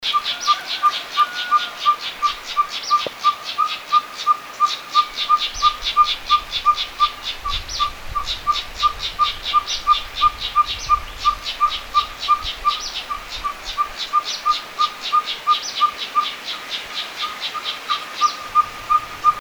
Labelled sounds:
Ferruginous Pygmy Owl (Glaucidium brasilianum)
- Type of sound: song
- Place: Marcala, Departamento de La Paz, Honduras
- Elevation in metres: 1200
- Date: 2020-01-23 06:30
- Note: Grabado con Olympus LS P4